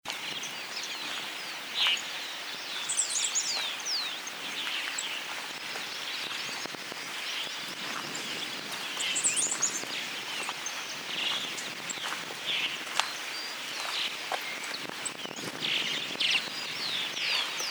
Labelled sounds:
Southern Martin (Progne elegans)
- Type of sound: call
- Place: Presa near Comarapa, Santa Cruz, Bolivia
- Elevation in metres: 1700
- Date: 2012-12-31 07:00
- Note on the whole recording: Natural calls from a group of about 15 individuals flying over dam at lower end of reservoir in hilly, deciduous woodland region. Probably nesting under overhang of dam